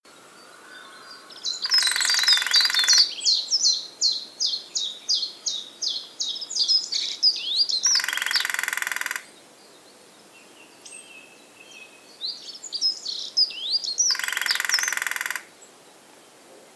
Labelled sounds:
Lesser Spotted Woodpecker (Dryobates minor)
- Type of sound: drumming, song
- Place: Meerhout, Antwerpen, Vlaanderen, Belgium
- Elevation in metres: 30
- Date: 2020-03-24 09:15